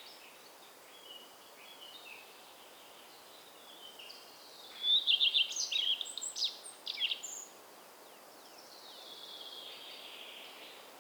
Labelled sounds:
Common Redstart (Phoenicurus phoenicurus)
- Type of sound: song